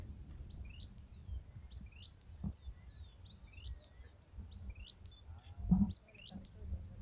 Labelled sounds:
Scarlet Flycatcher (Pyrocephalus rubinus)
- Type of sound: flight call
- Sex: male
- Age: adult
- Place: Barra do Quaraí, Rio Grande do Sul, Brazil
- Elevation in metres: 60
- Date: 2019-09-27 11:30
- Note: cortejo aéreo